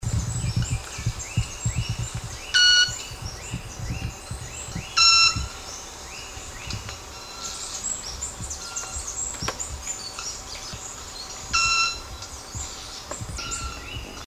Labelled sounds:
Club-winged Manakin (Machaeropterus deliciosus)
- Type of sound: song
- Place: Parque Natural Tatama, Colombia
- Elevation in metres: 2400
- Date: 2013-03-26 16:00